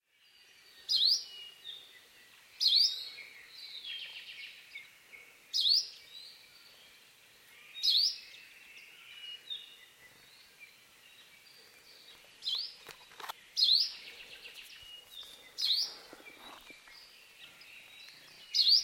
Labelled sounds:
Hawaii Akepa (Loxops coccineus)
- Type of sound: call
- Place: Station 8-20, Hakalau Tract, Hakalau Forest NWR, Hawaii County, Hawaii, United States
- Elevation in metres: 1600
- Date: 2013-03-25 14:07
- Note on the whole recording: A pair of 'akepa recorded on lower transect 8, Hakalau Tract, Hakalau Forest NWR, during the 2013 Hakalau Forest Bird Survey. Begins with a loud call, and near 1:20 switches to quieter calls. Also, there is constant tittering of nearby japanese white-eye throughout the recording. Sony PCM-M10, internal microphones, converted from LPCM 96/16 WAV using Audacity, and high-pass filtered with settings 1kHz, 6dB